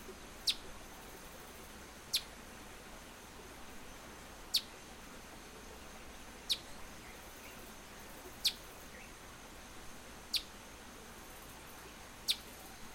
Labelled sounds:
Ruby-crowned Tanager (Tachyphonus coronatus)
- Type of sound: call
- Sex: male
- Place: Rio Bonito de Baixo - Nova Friburgo - RJ, Brazil
- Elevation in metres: 850
- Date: 2016-01-11 13:30